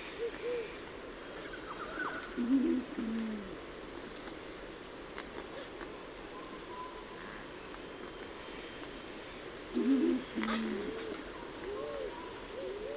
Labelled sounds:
Pinon's Imperial Pigeon (Ducula pinon)
- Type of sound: song